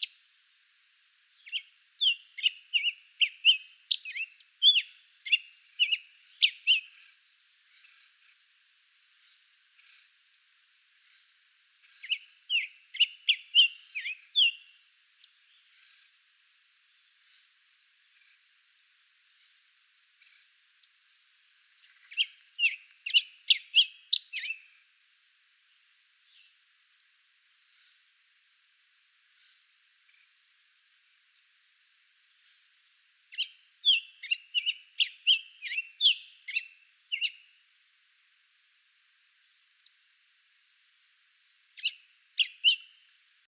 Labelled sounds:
Hepatic Tanager (Piranga hepatica)